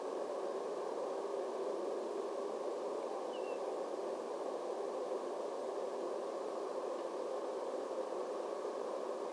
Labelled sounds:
European Golden Plover (Pluvialis apricaria)
- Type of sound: nocturnal flight call
- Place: Bünde, Nordrhein- Westfalen, Germany
- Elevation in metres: 35
- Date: 2022-03-11 02:00